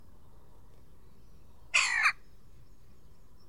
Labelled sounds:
Western Jackdaw (Coloeus monedula)
- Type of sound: flight call
- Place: Great Britain (near Hunmanby), North Yorkshire, England, United Kingdom
- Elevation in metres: 60
- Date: 2022-03-09 06:00